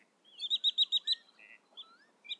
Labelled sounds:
Wood Sandpiper (Tringa glareola)
- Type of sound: call
- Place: Storkower Salzwiesen (near Storkow (Mark)), Brandenburg, Germany
- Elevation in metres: 40
- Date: 2020-04-22 04:44